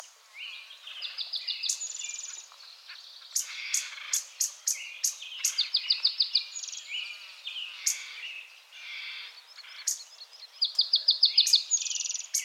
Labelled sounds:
Spotted Towhee (Pipilo maculatus)
- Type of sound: song
- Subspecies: montanus
- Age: adult
- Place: San Simon, Cochise County, Arizona, United States
- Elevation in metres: 2400
- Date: 2020-06-13 11:02